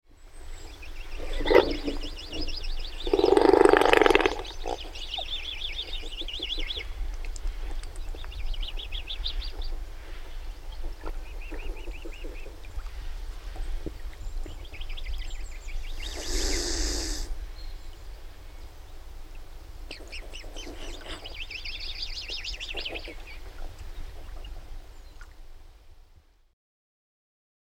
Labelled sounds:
Mute Swan (Cygnus olor)
- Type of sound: call
- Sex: female, male
- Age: juvenile
- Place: Gmina Iłowo-Osada, Działdowo County, Warmian-Masurian Voivodeship, Poland
- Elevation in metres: 150
- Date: 2018-09-15 09:00